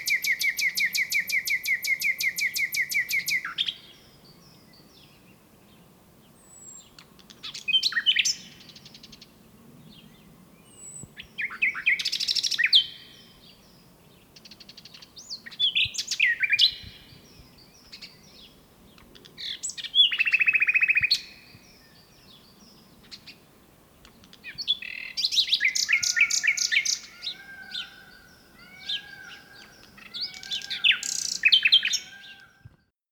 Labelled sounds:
Common Nightingale (Luscinia megarhynchos)
- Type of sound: song